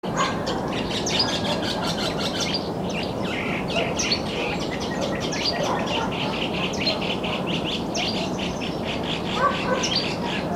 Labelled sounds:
Daurian Starling (Agropsar sturninus)
- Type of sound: call, song
- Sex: male
- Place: Sibirtsevo, Chernigovskiy rayon, Primorskiy kray, Russian Federation
- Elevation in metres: 70
- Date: 2015-05-25 08:30